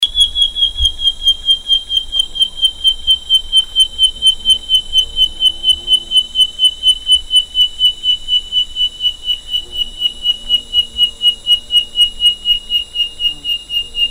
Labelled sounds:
Olive-green Camaroptera (Camaroptera chloronota)
- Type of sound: song
- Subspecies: chloronota
- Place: N16 between Ekondo Titi and Mundemba, Cameroon
- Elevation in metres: 100
- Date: 2012-03-28
- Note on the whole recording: Very long song series from right in front of us in vine tangle habitat, our driver swatting some insect out of the vehicle in the background, after playback, bird flew into the vine tangle and moved around for a bit before starting this song